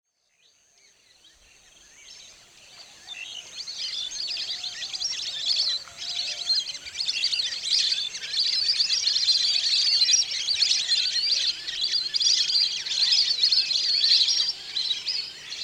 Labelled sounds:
Lesser Whistling Duck (Dendrocygna javanica)
- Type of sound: call
- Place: Ang Trapeang Thmaw, Cambodia
- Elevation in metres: 100